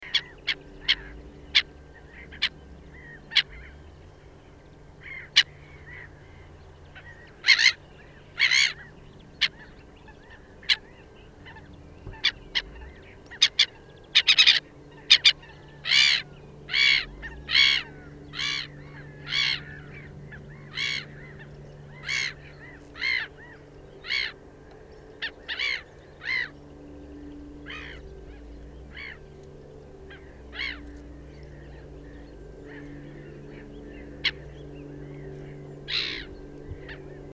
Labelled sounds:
Black-headed Gull (Chroicocephalus ridibundus)
- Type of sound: call, flight call
- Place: Jaulnes, Seine-et-Marne, Île-de-France, France
- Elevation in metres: 50
- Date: 2016-03-24 10:30
- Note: 2 birds in flight